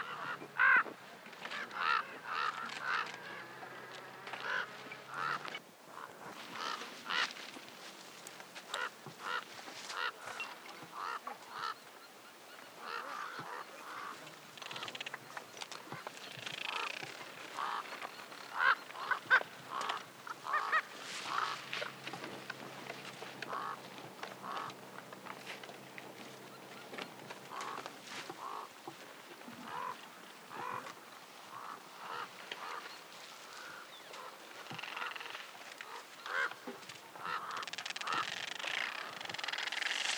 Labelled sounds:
Northern Raven (Corvus corax)
- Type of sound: call